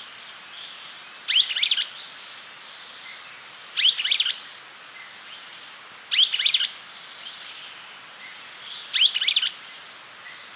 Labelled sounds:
Streaked Flycatcher (Myiodynastes maculatus)
- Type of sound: dawn song